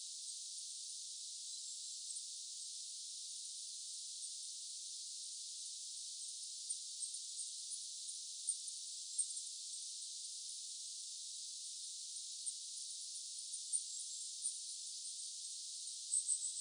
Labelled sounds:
Goldcrest (Regulus regulus)
- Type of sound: call